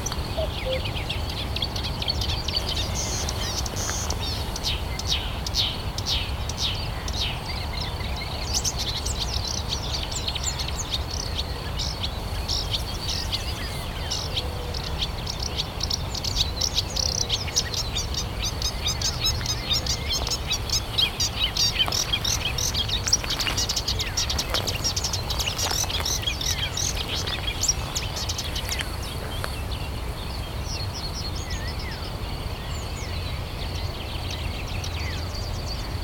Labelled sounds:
Marsh Warbler (Acrocephalus palustris)
- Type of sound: song